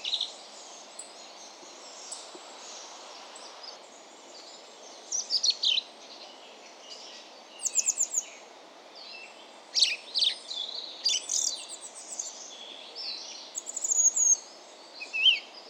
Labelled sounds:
Song Thrush (Turdus philomelos)
- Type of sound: song